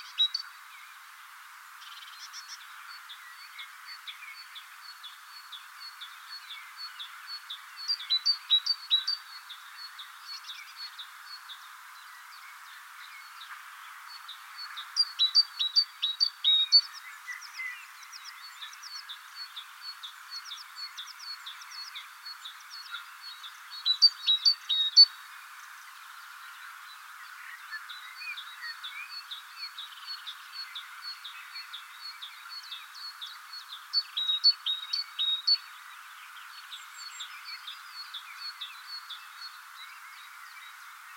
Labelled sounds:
Great Tit (Parus major)
- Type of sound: song